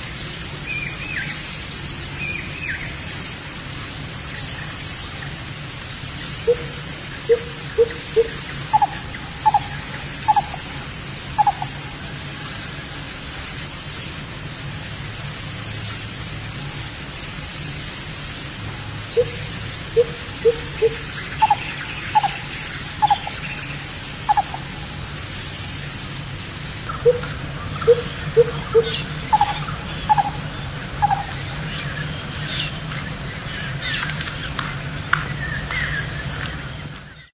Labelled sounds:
Lesser Coucal (Centropus bengalensis)
- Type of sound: call